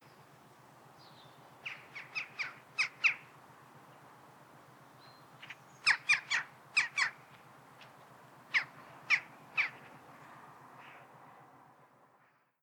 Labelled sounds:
Western Jackdaw (Coloeus monedula)
- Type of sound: call
- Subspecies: monedula
- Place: Texel - Bosrandweg, Netherlands
- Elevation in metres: 5
- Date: 2010-10-17 10:00
- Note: flock of ca. 15 birds